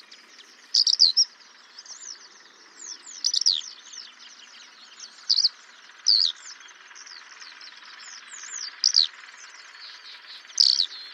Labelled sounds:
Eurasian Skylark (Alauda arvensis)